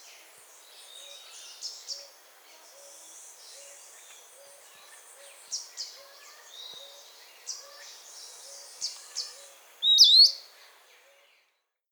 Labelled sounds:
Forest Elaenia (Myiopagis gaimardii)
- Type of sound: song